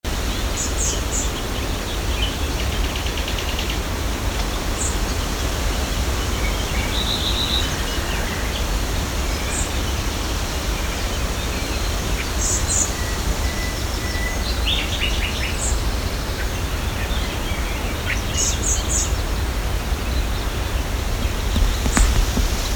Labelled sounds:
Common Blackbird (Turdus merula)
- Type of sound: alarm call
- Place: Tailly, Côte-d'Or, Bourgogne Franche-Comté, France
- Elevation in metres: 200
- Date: 2017-06-18 07:30
- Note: This is a brushy area with some mature trees near a small lake. I'm interested in the higher frequency calls between 8-7kHz. They come at 0:01 sec(with 3 repeats), 0:05(1), 10(1), 0:12(2), 0:16(1), 0:18(3), 0:22(1). In the field I thought they sounded like Common Chiffchaff, but on seeing them as sonograms, I am sure they are something else. But I haven't been able to find the call. I looked at Reed Warblers (E&G), Chaffinch, Greenfinch, Blackcap, Wren, Whitethroat (C&L), Redstart (C&B). Not sure what else to check? Thanks, Gary